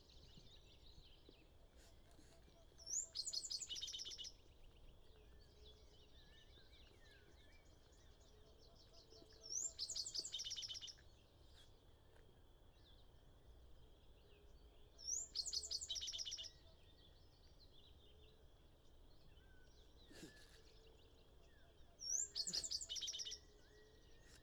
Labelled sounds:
Oaxaca Sparrow (Aimophila notosticta)
- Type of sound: song